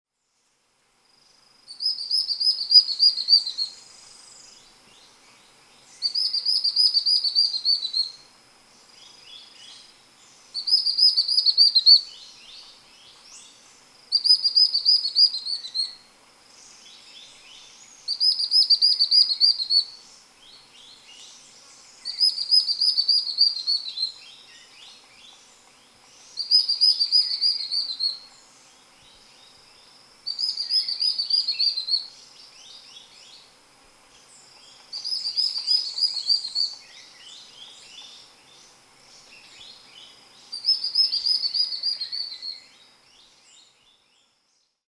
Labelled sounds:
White-bibbed Antbird (Myrmoderus loricatus)
- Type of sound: canto
- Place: Serra do Arrepio, Brazil
- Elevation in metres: 940
- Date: 2018-04-01 09:20